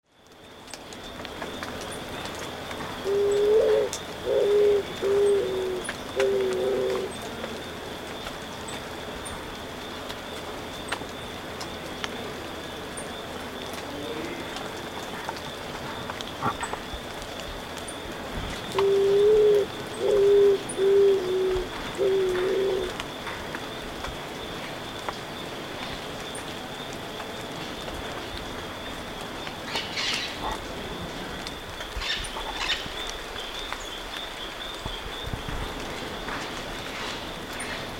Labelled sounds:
Eared Dove (Zenaida auriculata)
- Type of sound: song
- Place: SFF Otun-Quimbaya, Risaralda, Colombia
- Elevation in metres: 1900
- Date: 2014-02-11 14:30